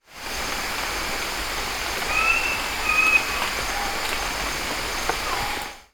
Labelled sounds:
Blue-black Kingfisher (Todiramphus nigrocyaneus)
- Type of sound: song
- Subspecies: nigrocyaneus
- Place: near Malagufuk, Klasow Valley, Sorong, Papua Barat, Indonesia
- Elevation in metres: 100
- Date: 2019-08-18 07:30